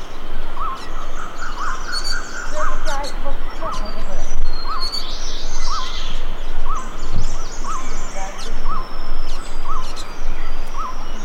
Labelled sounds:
White-naped Yuhina (Yuhina bakeri)
- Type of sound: call